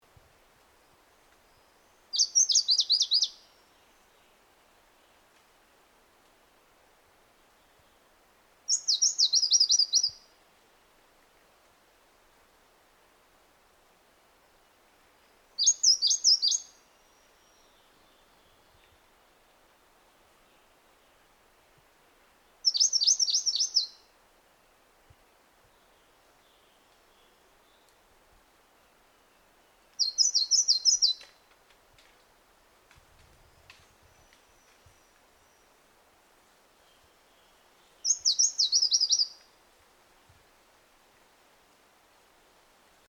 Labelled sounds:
Grey-cheeked Warbler (Phylloscopus poliogenys)
- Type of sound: song
- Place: Bompu, Arunachal Pradesh, India
- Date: 2009-02-15